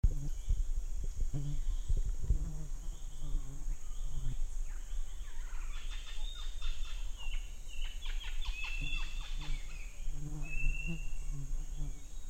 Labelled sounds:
Red-fan Parrot (Deroptyus accipitrinus)
- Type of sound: call
- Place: Novo Progresso, state of Pará., Brazil
- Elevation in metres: 240
- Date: 2010-11-28 08:00